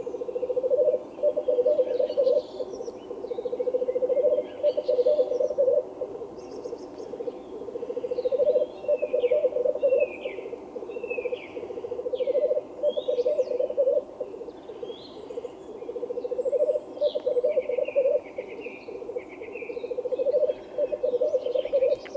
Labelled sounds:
Black Grouse (Lyrurus tetrix)